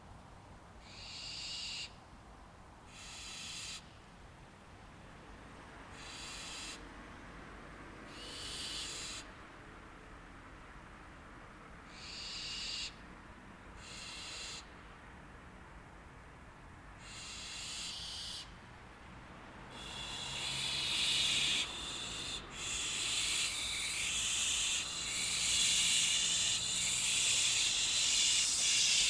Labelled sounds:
Western Barn Owl (Tyto alba)